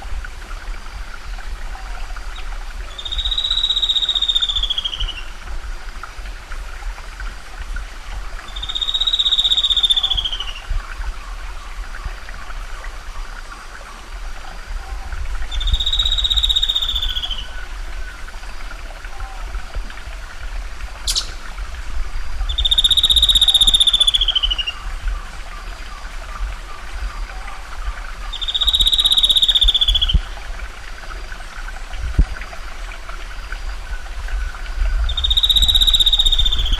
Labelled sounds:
Spot-winged Antbird (Myrmelastes leucostigma)
- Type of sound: song